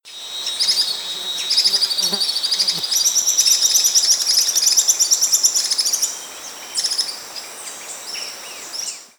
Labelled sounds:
Swallow-winged Puffbird (Chelidoptera tenebrosa)
- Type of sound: call, flight call
- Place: Roura, Montagne des Chevaux, French Guiana
- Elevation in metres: 110
- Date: 2020-01-01 10:30